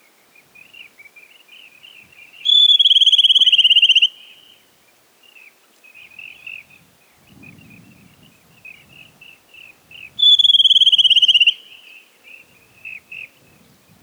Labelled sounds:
Rufous Songlark (Cincloramphus mathewsi)
- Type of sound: song